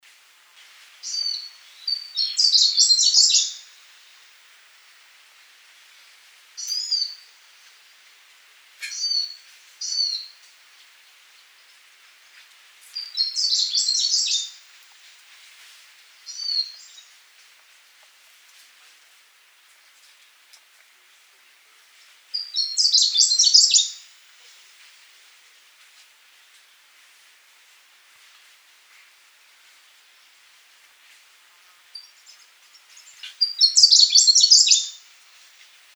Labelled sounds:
Souimanga Sunbird (Cinnyris sovimanga)
- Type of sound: call, song
- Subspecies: sovimanga
- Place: Masoala National Park, Madagascar
- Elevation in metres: 20
- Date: 2012-10-29